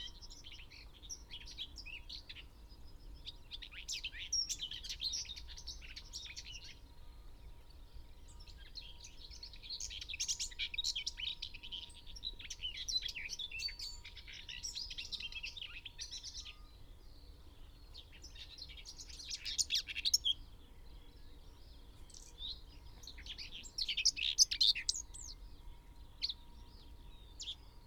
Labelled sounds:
Common Whitethroat (Curruca communis)